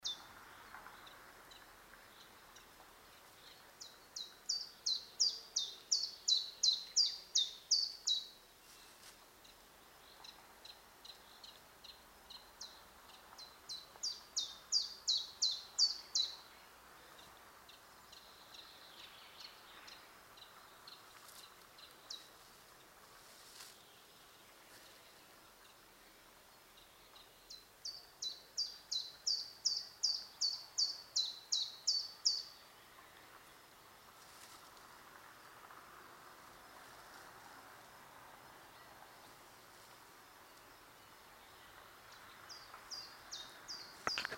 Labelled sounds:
Common Chiffchaff (Phylloscopus collybita)
- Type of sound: song
- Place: Šteharski vrh, (1018m), Ravne na Koroškem, Slovenia
- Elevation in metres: 1018
- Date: 2015-06-21 12:30